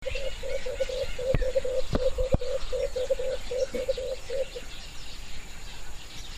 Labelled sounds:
Red Collared Dove (Streptopelia tranquebarica)
- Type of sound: call
- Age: adult
- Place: Wakema (near Shwelaung), Myaungmya, Ayeyarwady, Myanmar
- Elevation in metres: 0
- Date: 2023-01-22 16:00